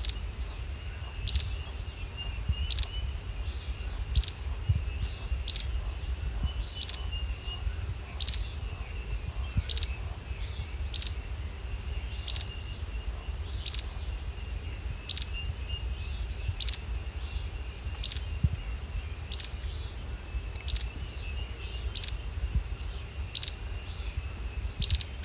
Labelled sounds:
White-throated Tyrannulet (Mecocerculus leucophrys)
- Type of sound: dawn song